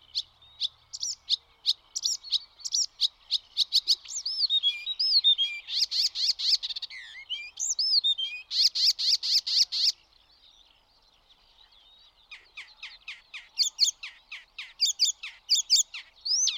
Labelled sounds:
Icterine Warbler (Hippolais icterina)
- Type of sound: song